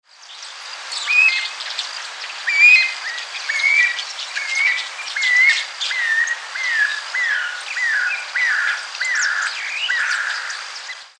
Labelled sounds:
Guira Cuckoo (Guira guira)
- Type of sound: song
- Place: Saladillo, Buenos Aires, Argentina